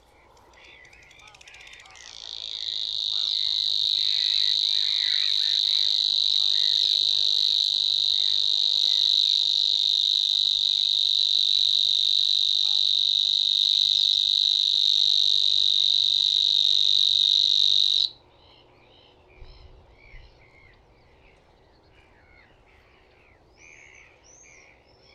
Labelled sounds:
Savi's Warbler (Locustella luscinioides)
- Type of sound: song